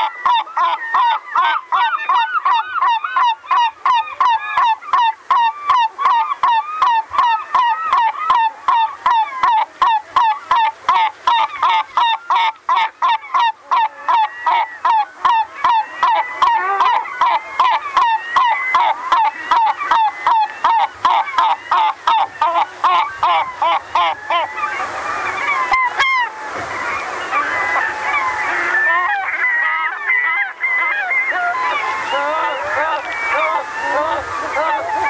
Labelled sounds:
Glaucous-winged Gull (Larus glaucescens)
- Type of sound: call